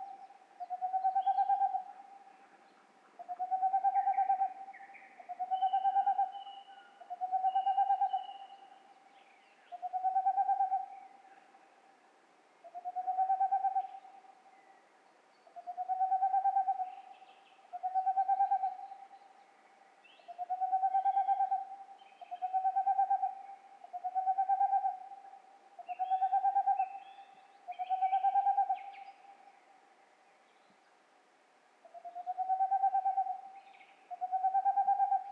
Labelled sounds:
Boreal Owl (Aegolius funereus)
- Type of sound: song